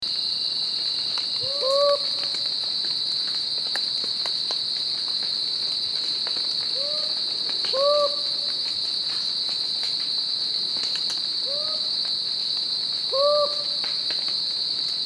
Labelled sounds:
Little Sumba Hawk-Owl (Ninox sumbaensis)
- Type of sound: duet, song
- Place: Km 70, Lewa-Waikabubak Hwy, Sumba, Indonesia
- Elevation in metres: 500
- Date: 2012-08-11 04:55
- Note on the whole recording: Location is approximate. Same birds as on XC115266